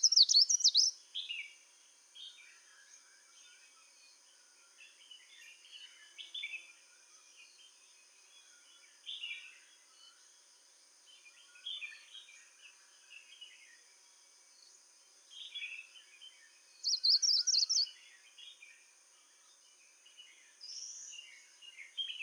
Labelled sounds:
Two-barred Warbler (Phylloscopus plumbeitarsus)